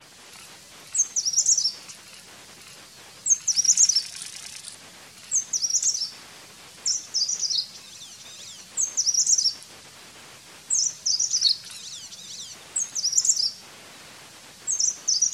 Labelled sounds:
Grey-sided Bush Warbler (Cettia brunnifrons)
- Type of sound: song
- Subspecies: brunnifrons
- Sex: male, uncertain
- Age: adult
- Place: Senchal WLS- Tiger Hill, Darjeeling, West Bengal, India
- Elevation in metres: 2600
- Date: 2022-05-07 08:15
- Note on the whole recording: A very energetic bird that is not weary of human presence. He has his own mossy branch which it is frequently visiting and calls